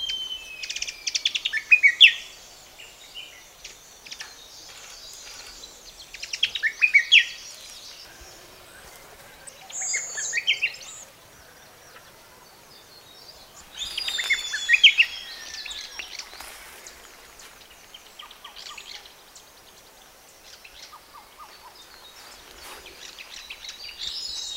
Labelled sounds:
Archbold's Newtonia (Newtonia archboldi)
- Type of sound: song